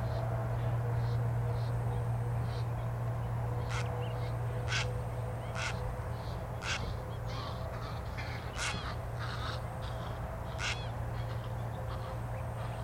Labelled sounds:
Purple Heron (Ardea purpurea)
- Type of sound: flight call